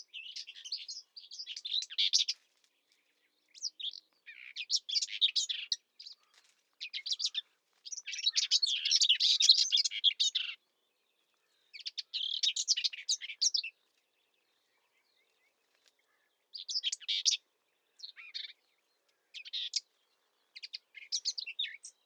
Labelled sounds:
Common Whitethroat (Curruca communis)